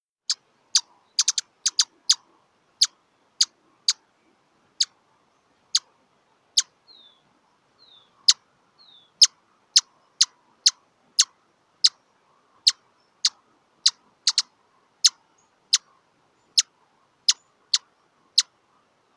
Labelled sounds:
White-vented Plumeleteer (Chalybura buffonii)
- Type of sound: song
- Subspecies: caeruleogaster
- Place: Santa María, Boyacá, Colombia
- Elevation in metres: 750
- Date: 2016-12-13 09:31